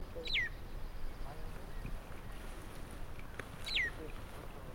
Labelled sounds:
Tawny Antpitta (Grallaria quitensis)
- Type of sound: call
- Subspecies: quitensis
- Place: Cerro de Arcos (Hillstar site), Manu, Saraguro, Loja, Ecuador
- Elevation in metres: 3600
- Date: 2020-01-26 08:35